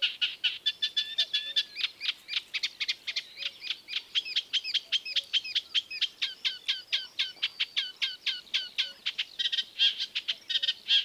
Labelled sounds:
Eurasian Reed Warbler (Acrocephalus scirpaceus)
- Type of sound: song